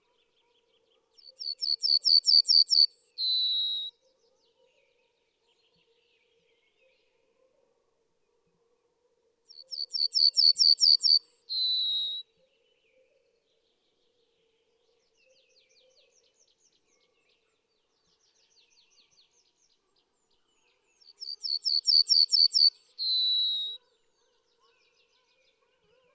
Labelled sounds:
Pine Bunting (Emberiza leucocephalos)
- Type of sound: song
- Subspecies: leucocephalos
- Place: Dzhukey, Kazakhstan
- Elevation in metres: 398
- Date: 2011-05-07 07:25